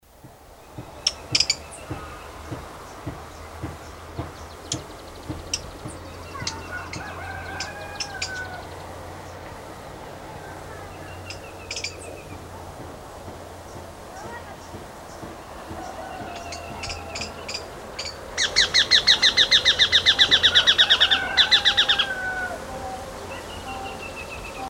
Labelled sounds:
Silvery-throated Spinetail (Synallaxis subpudica)
- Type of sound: call, song
- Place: Ex Hacienda El Pensil, Tenjo, Cundinamarca, Colombia
- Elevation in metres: 2675
- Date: 2000-04-13 17:32